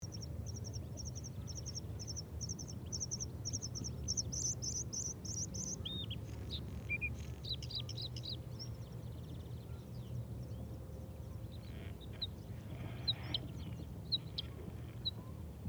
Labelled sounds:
Bluethroat (Luscinia svecica)
- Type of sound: song
- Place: De Kerf (near Schoorl), Bergen, Noord-Holland, Netherlands
- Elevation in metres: 0
- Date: 2021-06-01 9:30
- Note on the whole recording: Laatste duinenrij, laag struikgewas, zonnig, 25 graden C, westenwind 3